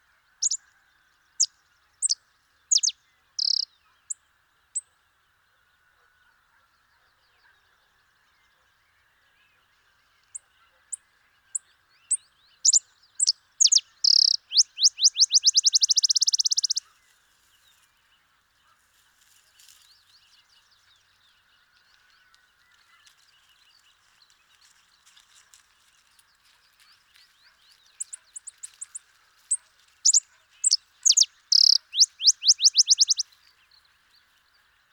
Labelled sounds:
Botteri's Sparrow (Peucaea botterii)
- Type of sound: song